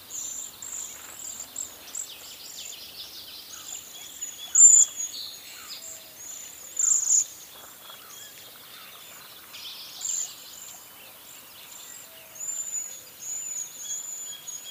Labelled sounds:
Cedar Waxwing (Bombycilla cedrorum)